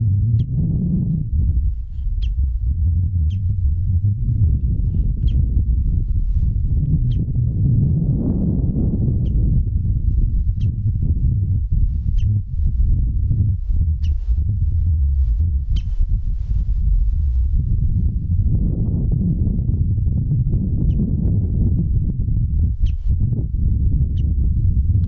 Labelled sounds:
Syrian Woodpecker (Dendrocopos syriacus)
- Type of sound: call
- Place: Donske, Ukraine
- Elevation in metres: 280
- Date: 2020-11-17 16:30